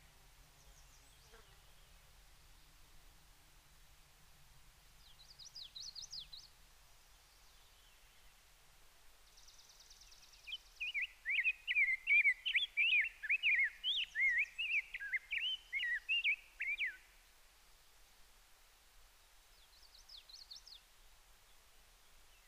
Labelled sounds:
Rose-breasted Grosbeak (Pheucticus ludovicianus)
- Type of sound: song